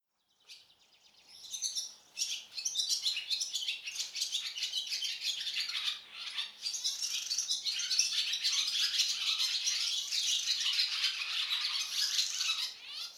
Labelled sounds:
Barn Swallow (Hirundo rustica)
- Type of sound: call, flight call, song
- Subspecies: rustica
- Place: Palupõhja, Elva Parish, Tartu maakond, Estonia
- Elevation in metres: 40
- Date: 2019-06-17 06:30
- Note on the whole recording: Probably two males dueting in a barn. High pass filter applied